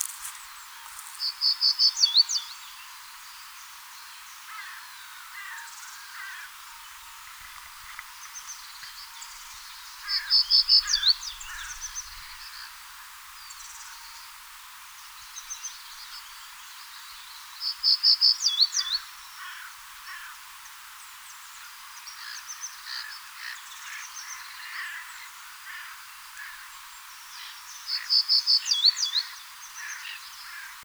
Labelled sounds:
Common Reed Bunting (Emberiza schoeniclus)
- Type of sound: song